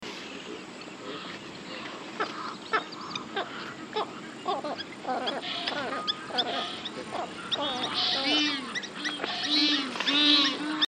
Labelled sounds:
Squacco Heron (Ardeola ralloides)
- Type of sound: flight call
- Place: Lake Manyara National Park, road loop to lake, Babati, Arusha, Tanzania
- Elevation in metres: 950
- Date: 2017-11-01 15:10